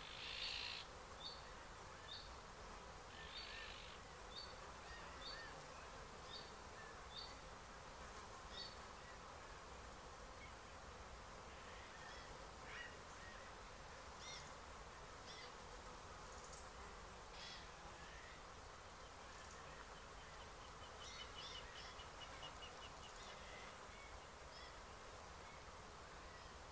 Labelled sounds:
Iberian Magpie (Cyanopica cooki)
- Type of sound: call